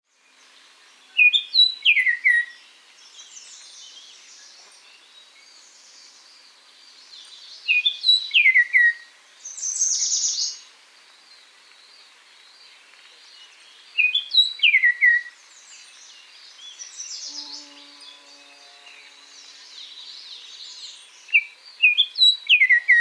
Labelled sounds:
Baltimore Oriole (Icterus galbula)
- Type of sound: call, song
- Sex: male
- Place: Baie-du-Febvre, Nicolet-Yamaska, Québec, Canada
- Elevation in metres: 10
- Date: 2017-06-10 09:49
- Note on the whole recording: Habitat: freshwater marsh, shrubland, young deciduous forest